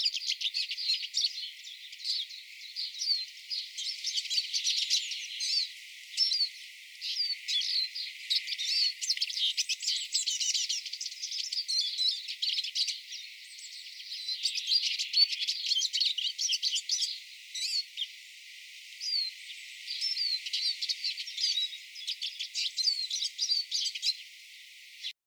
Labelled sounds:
Eurasian Siskin (Spinus spinus)
- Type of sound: song